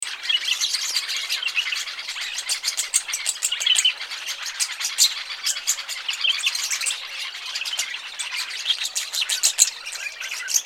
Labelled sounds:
Rosy Starling (Pastor roseus)
- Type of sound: song
- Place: Kutch, Gujarat, India
- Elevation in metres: 10
- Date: 2016-01-25 08:34